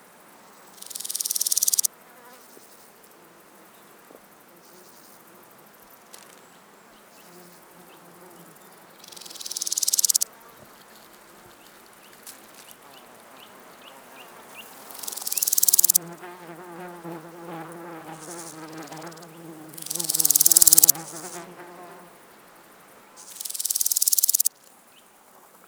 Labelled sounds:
Chorthippus apicalis
- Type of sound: calling song